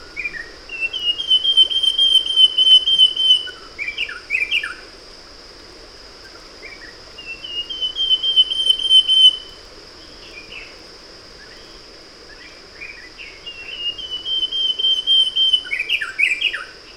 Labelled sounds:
White-browed Robin-Chat (Cossypha heuglini)
- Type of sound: song
- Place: Naro Moru River Lodge, Kieni East, Nyeri County, Kenya
- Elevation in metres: 1900
- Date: 2022-11-17 17:00